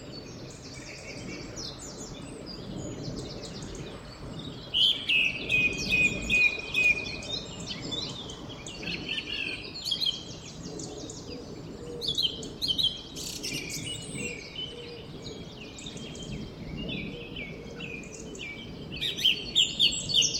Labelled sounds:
Song Thrush (Turdus philomelos)
- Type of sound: song